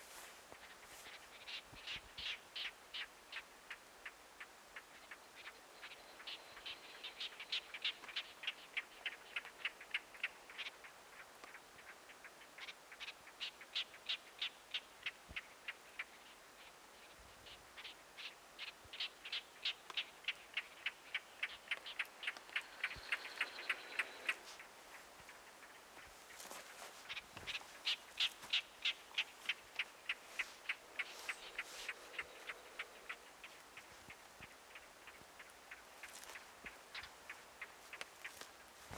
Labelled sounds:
Wood Snipe (Gallinago nemoricola)
- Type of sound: drumming, song
- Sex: male
- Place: Xuebaoding National Nature Reserve, China
- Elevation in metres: 3400
- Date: 2021-05-19 20:39
- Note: Courtship display flight. The location is slightly modified as Wood Snipe is a vulnerable and rare species. High-pass filtered